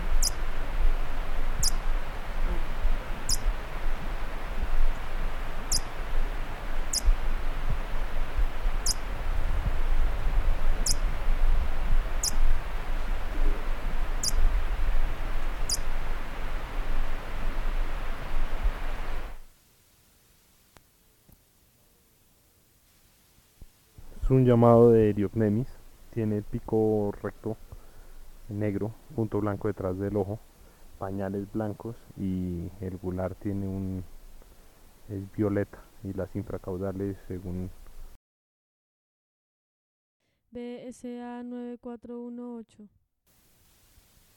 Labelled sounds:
Glowing Puffleg (Eriocnemis vestita)